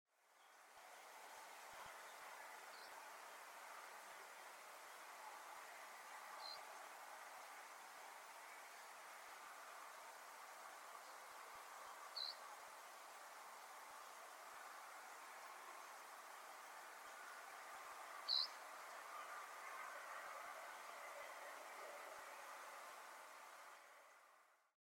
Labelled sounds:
Broad-billed Sandpiper (Calidris falcinellus)
- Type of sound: nocturnal flight call
- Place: Bekemaheerd, Groningen, Groningen, Netherlands
- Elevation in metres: 0
- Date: 2021-07-09 23:30